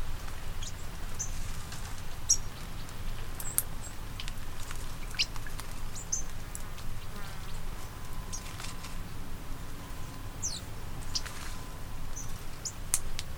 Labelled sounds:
White-crowned Sparrow (Zonotrichia leucophrys)
- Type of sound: call